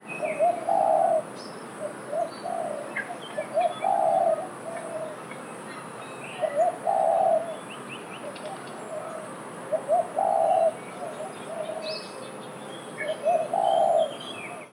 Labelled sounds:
Spotted Dove (Spilopelia chinensis)
- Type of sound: song
- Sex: male
- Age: adult
- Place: Kota Kinabalu District (near Kota Kinabalu), Bahagian Pantai Barat, Sabah, Malaysia
- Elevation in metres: 0
- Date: 2023-02-06 17:00